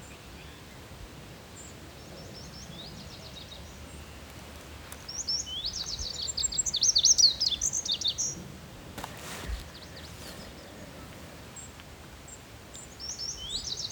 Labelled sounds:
Lazuli Bunting (Passerina amoena)
- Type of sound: song